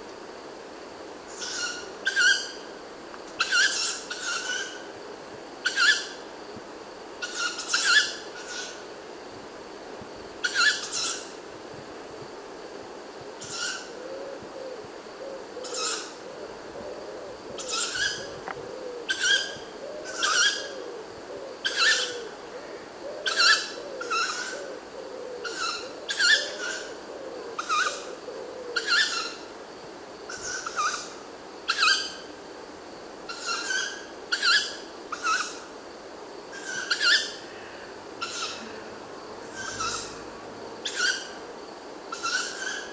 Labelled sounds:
Tawny Owl (Strix aluco)